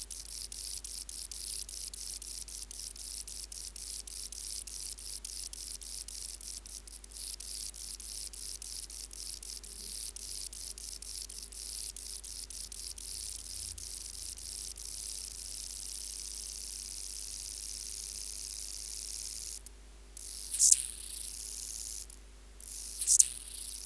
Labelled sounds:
Chorthippus karelini
- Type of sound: courtship song